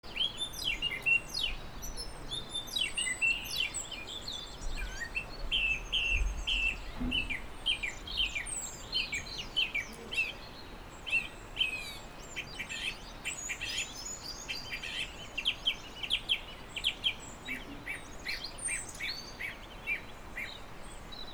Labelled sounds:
Song Thrush (Turdus philomelos)
- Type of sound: song
- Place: Sym, Astara, Azerbaijan
- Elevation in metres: 500
- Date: 2019-04-18 06:00